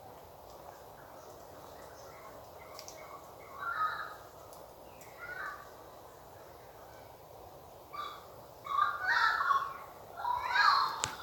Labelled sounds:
Orange-footed Scrubfowl (Megapodius reinwardt)
- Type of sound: duet
- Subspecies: tumulus
- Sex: female, male
- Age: adult
- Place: Moth Block (Casuarina Coastal Reserve Land Care Group) (near Tiwi), Darwin Municipality, Northern Territory, Australia
- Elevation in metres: 10
- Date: 2021-11-20 07:47
- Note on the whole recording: territorial duet in distance; in monsoon forest